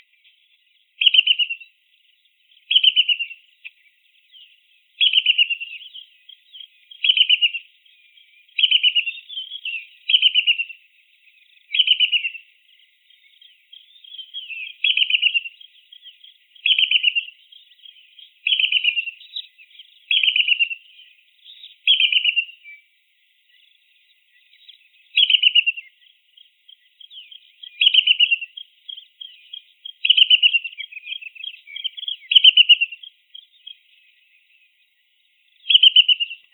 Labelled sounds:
Brown-hooded Kingfisher (Halcyon albiventris)
- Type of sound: call
- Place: Klerksdorp, Southern DC, North West, South Africa
- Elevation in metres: 1400
- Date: 2018-12-02 05:30
- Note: Wind noise reduced